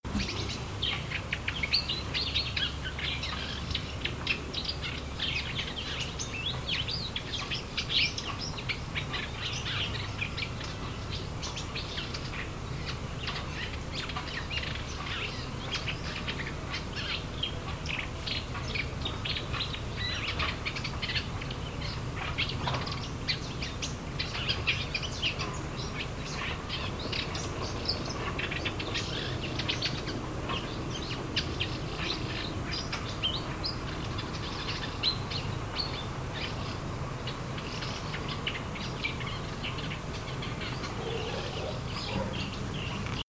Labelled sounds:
Marsh Warbler (Acrocephalus palustris)
- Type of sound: song
- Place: Grahamstown, Western District, Eastern Cape, South Africa
- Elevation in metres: 600
- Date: 2016-01-12 08:00
- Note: Bird seen briefly and heard in a very thick creeper in a suburban garden in the early morning in summer